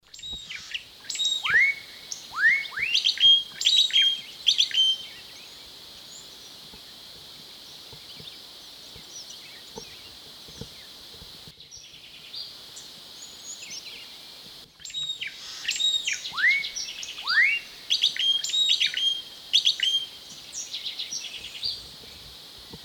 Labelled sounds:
Melodious Blackbird (Dives dives)
- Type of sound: call
- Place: Reserva El Jaguar, Jinotega, Nicaragua
- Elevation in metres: 1300
- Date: 2011-04-01